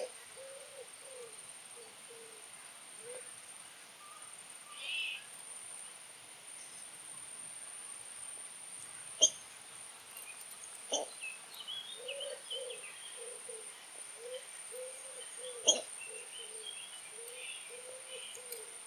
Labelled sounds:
Water Rail (Rallus aquaticus)
- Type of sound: call